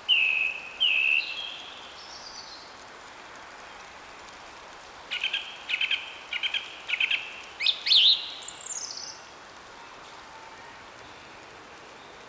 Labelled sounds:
Song Thrush (Turdus philomelos)
- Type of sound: song